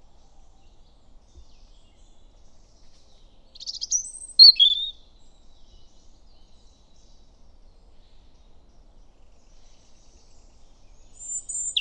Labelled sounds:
European Robin (Erithacus rubecula)
- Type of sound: song